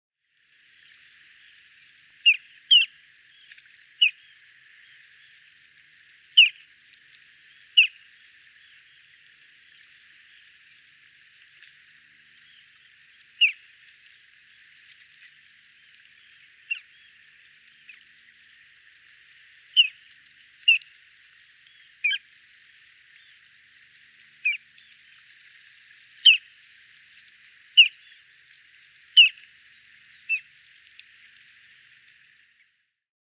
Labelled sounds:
Ruddy Turnstone (Arenaria interpres)
- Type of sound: call
- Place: Nummer Een, Zeeland, Netherlands
- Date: 2011-08-02